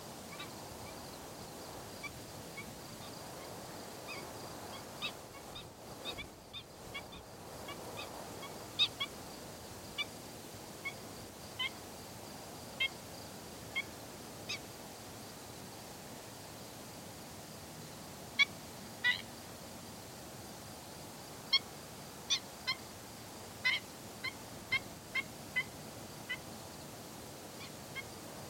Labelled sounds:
Black-winged Stilt (Himantopus himantopus)
- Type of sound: call, flight call, nocturnal flight call
- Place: Province de Boulemane, Fès-Meknès, Morocco
- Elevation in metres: 950
- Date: 2020-05-05 21:35